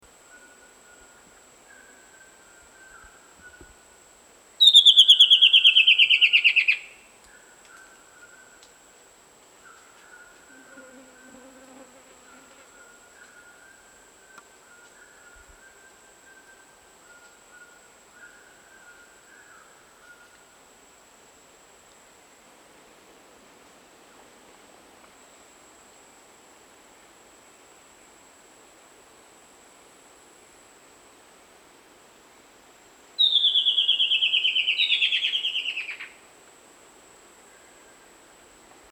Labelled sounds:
White-bellied Antbird (Myrmeciza longipes)
- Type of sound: song
- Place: Amajari, State of Roraima, Brazil
- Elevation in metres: 130
- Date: 2019-02-05 07:00